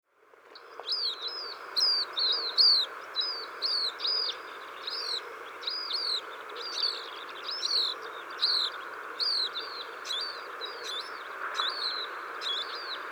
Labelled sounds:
Mediterranean Short-toed Lark (Alaudala rufescens)
- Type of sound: song
- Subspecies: rufescens
- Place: Isla de Lanzarote (near Teguise), Las Palmas, Canary Islands, Spain
- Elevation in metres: 80
- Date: 2003-03-18 09:00